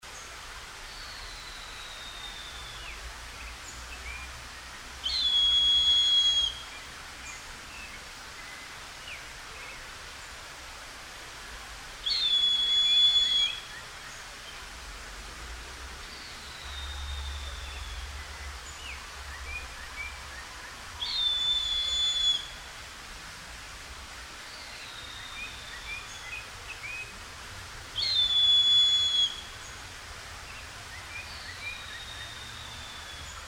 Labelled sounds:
Grey Hawk (Buteo plagiatus)
- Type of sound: call
- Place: Heredia, Heredia, Heredia Province, Costa Rica
- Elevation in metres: 1100
- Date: 2014-05-29 16:30
- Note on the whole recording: Estaban los dos juveniles, que son hermanos, ambos emitiendo sonidos